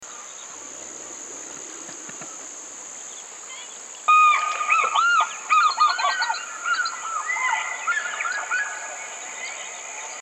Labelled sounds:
African Fish Eagle (Haliaeetus vocifer)
- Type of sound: call
- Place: Lake Manyara National Park, road loop to lake, Babati, Arusha, Tanzania
- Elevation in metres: 950
- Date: 2017-11-01 08:07